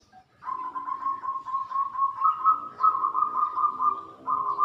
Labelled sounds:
Zebra Dove (Geopelia striata)
- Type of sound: call
- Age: adult
- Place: Klang (near Shah Alam), Selangor, Malaysia
- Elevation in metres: 10
- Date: 2021-10-27 10:30